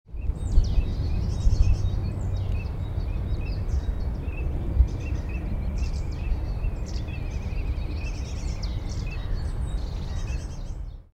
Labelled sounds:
Eurasian Teal (Anas crecca)
- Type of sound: call
- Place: domaine de Coudrée, Guidou, Sciez (74), France
- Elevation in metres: 380
- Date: 2013-02-18